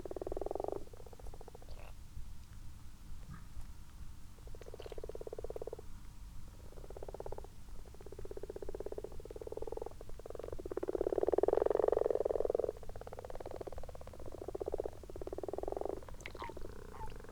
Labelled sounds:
Common Frog (Rana temporaria)
- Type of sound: advertisement call